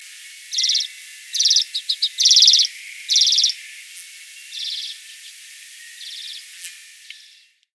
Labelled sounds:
Lesser Redpoll (Acanthis cabaret)
- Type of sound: flight call
- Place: Rüschegg, Schwarzenburg District, Canton of Bern, Switzerland
- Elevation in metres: 1700
- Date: 2014-07-19 11:00